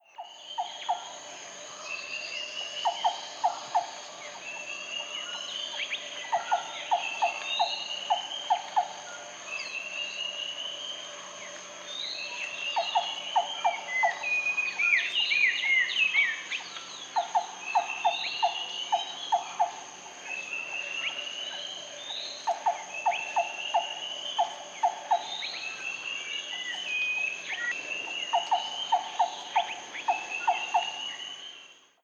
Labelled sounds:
Red-throated Barbet (Psilopogon mystacophanos)
- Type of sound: song
- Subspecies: mystacophanos
- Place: Taman Negara National Park, Malaysia
- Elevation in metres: 110
- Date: 1988-03-04 08:00